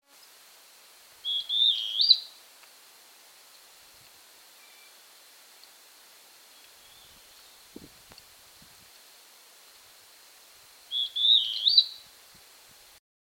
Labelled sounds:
Stripe-backed Antbird (Myrmorchilus strigilatus)
- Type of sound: song
- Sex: male
- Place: Maracás, Bahia, Brazil
- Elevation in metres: 1000
- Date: 2013-12-02 10:00